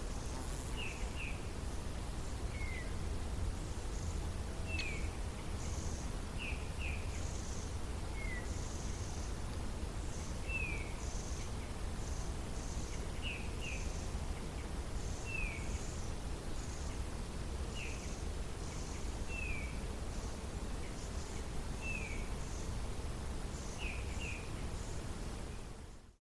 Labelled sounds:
Eurasian Bullfinch (Pyrrhula pyrrhula)